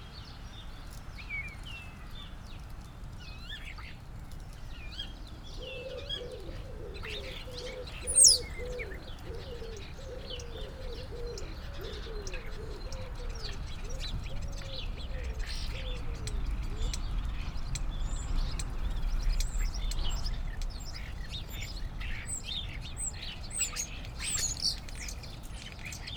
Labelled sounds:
Common Starling (Sturnus vulgaris)